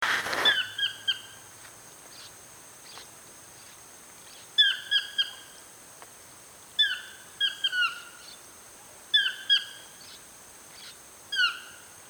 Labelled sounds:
Yellow-throated Toucan (Ramphastos ambiguus)
- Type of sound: call, song
- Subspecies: swainsonii
- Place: La troje, Chocó, Colombia
- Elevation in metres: 100
- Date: 2015-01-14 14:44